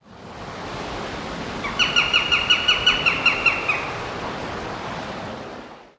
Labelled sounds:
Eurasian Sparrowhawk (Accipiter nisus)
- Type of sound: alarm call
- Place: Kärevere, Tartu Parish, Tartu maakond, Estonia
- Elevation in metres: 50
- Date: 2019-07-04 17:30